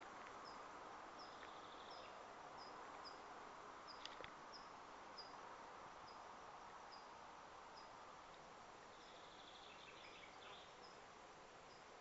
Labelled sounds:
Common Chaffinch (Fringilla coelebs)
- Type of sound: song
- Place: Ileksky District, Orenburgskaya oblast, Russian Federation
- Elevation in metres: 50
- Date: 2013-07-01 20:30